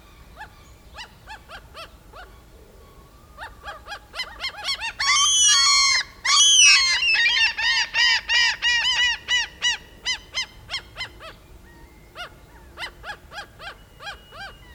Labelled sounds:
Common Gull (Larus canus)
- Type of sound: call